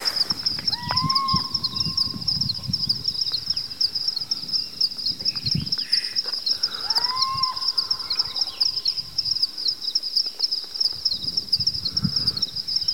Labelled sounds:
Little Owl (Athene noctua)
- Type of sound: song
- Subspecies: lilith
- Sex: male
- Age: adult
- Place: Al Batinah South Governorate, Oman
- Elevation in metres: 380
- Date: 2022-03-07 06:00